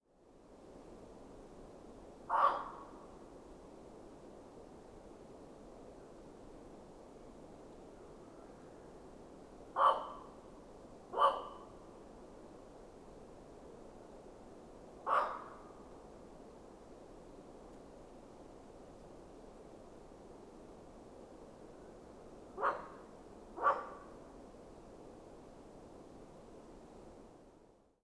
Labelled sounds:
Ural Owl (Strix uralensis)
- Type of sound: alarm call
- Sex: female
- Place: Umeå stad, Västerbottens län, Sweden
- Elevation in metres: 10
- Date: 2019-04-28 22:00